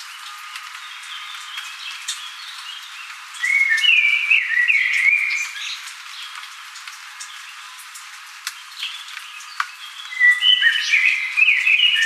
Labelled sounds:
Common Blackbird (Turdus merula)
- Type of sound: song